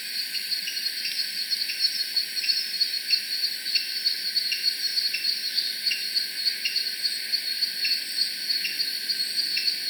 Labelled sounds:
Snethlage's Tody-Tyrant (Hemitriccus minor)
- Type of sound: call
- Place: Portel, state of Pará., Brazil
- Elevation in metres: 70
- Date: 2021-09-16 07:00